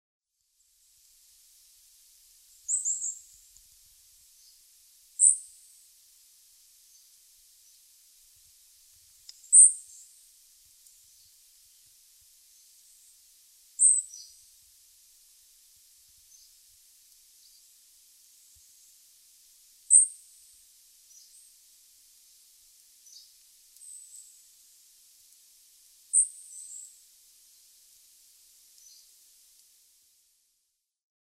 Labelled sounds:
Goldcrest (Regulus regulus)
- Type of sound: call
- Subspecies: ellenthalerae
- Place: Isla de la Palma (near El Paso), Santa Cruz de Tenerife, Canarias, Spain
- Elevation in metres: 1400
- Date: 2012-12-14 10:00